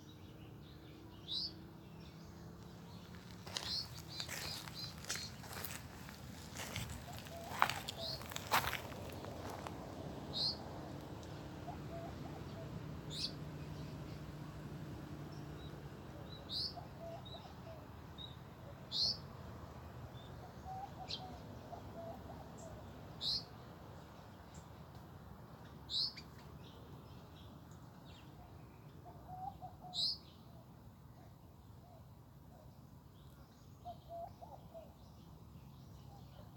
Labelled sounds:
Rufous-banded Honeyeater (Conopophila albogularis)